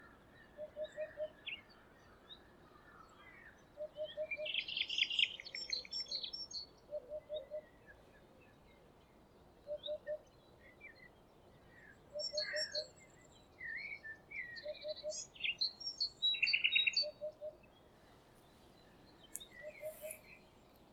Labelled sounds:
Eurasian Hoopoe (Upupa epops)
- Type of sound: song
- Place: Oder-Spree (near Grünheide (Mark)), Brandenburg, Germany
- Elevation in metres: 40
- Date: 2023-05-05 06:50